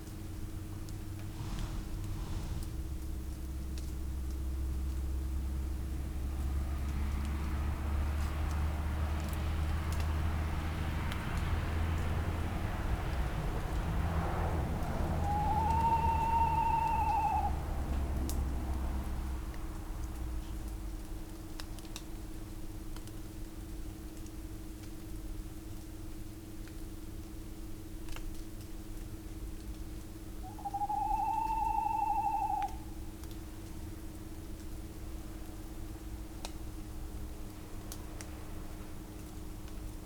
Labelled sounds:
Tawny Owl (Strix aluco)
- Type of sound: call